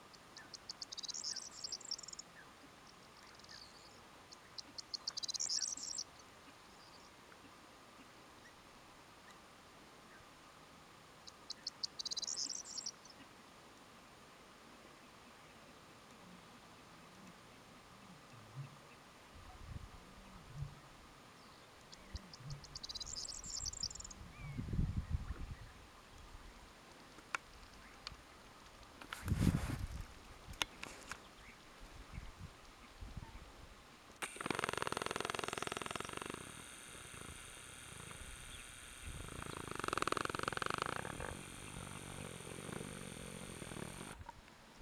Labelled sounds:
Corn Bunting (Emberiza calandra)
- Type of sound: song